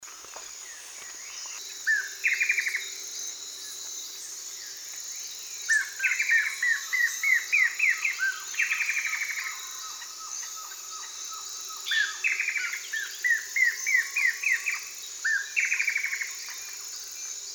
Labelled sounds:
Blackish Antbird (Cercomacroides nigrescens)
- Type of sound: duet
- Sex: female, male
- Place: Ariquemes, Rondônia. 25km north of town, Brazil
- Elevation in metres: 110
- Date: 2003-04-01 06:23
- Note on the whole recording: terra firme forest fragment